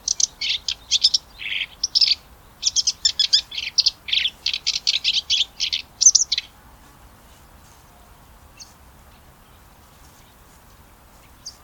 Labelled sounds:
Black-browed Reed Warbler (Acrocephalus bistrigiceps)
- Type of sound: song
- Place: Lat Krabang, Thailand
- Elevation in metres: 0
- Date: 2020-04-14 08:00